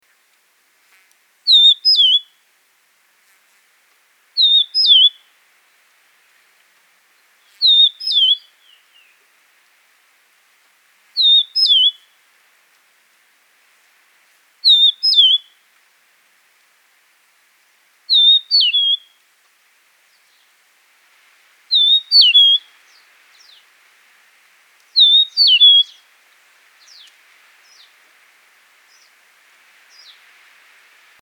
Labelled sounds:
Rufous-naped Lark (Mirafra africana)
- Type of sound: song
- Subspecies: transvaalensis
- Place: Faan Meintjes Nature Reserve (near Klerksdorp), Southern DC, North West, South Africa
- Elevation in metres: 1400
- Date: 2019-10-28 07:37